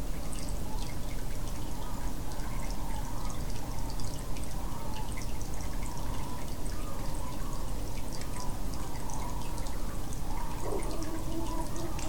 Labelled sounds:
Common Crane (Grus grus)